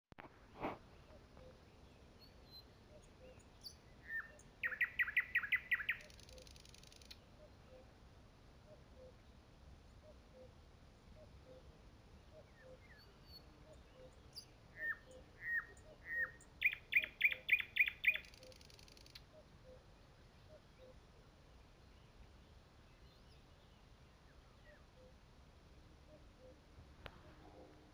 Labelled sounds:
Thrush Nightingale (Luscinia luscinia)
- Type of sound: song
- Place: Comuna Tomești, Județul Iași, Romania
- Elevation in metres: 170
- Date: 2017-05-13 07:30
- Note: Is this Luscinia luscinia?